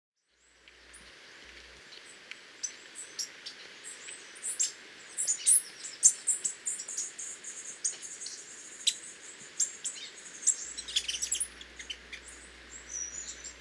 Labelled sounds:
Common Bush Tanager (Chlorospingus flavopectus)